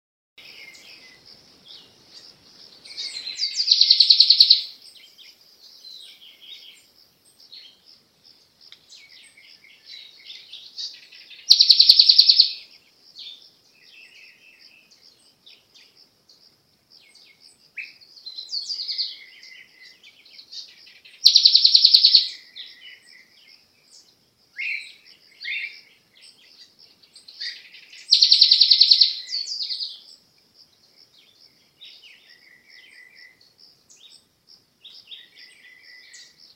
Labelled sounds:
House Wren (Troglodytes aedon)
- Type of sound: song
- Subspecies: beani
- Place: San Miguel, Cozumel, Quintana Roo, Mexico
- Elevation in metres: 10
- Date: 2015-05-01 06:30
- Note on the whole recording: Different individual to that in XC284220